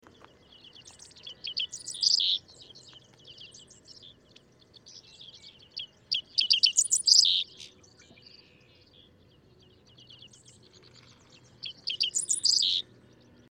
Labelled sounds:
Dickcissel (Spiza americana)
- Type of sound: call, song
- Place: Lake Cormorant, DeSoto County, Mississippi, United States
- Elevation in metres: 70
- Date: 2016-05-06 10:00
- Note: heard singing in the grass on a levee side slope. was eventually located and seen with a female